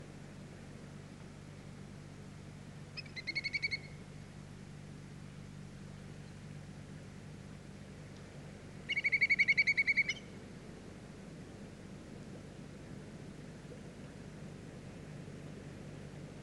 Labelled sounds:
Eurasian Whimbrel (Numenius phaeopus)
- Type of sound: nocturnal flight call
- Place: Derrynafinnia, County Cork, Ireland
- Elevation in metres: 0
- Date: 2022-05-02 02:00